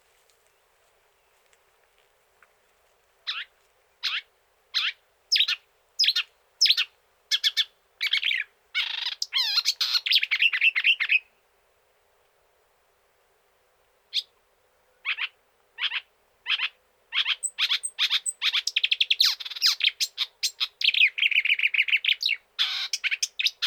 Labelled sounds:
Marsh Warbler (Acrocephalus palustris)
- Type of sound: song